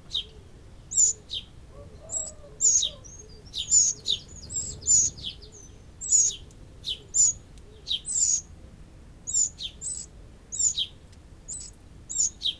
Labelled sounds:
Eurasian Wren (Troglodytes troglodytes)
- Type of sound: call